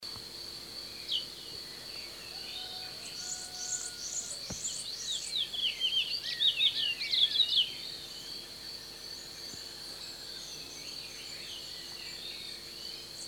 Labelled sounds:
Chestnut-bellied Seed Finch (Sporophila angolensis)
- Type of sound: song
- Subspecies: torrida
- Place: Zamora-Chinchipe: E Chito Juntas, Ecuador
- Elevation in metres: 1190
- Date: 2004-02-14 06:57